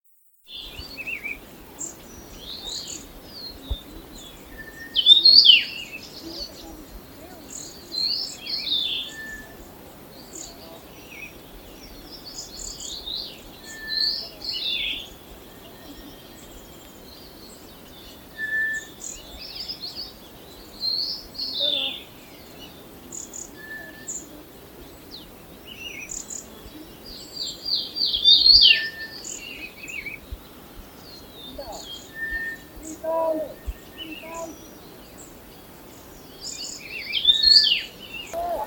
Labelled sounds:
White's Thrush (Zoothera aurea)
- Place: Yushan National Park, Nanxi Log Trail, Taiwan
- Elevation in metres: 2500
- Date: 2021-05-09 07:00
- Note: Only one bird is heard in the recording file. At one time there were two calling each other. The same sound also heard at 5:00 am May 10 at the campsite of Yushan round peak (3694m)